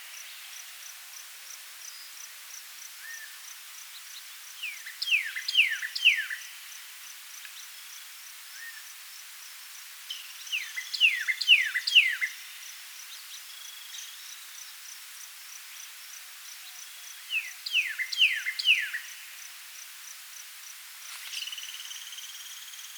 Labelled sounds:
Pyrrhuloxia (Cardinalis sinuatus)
- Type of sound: song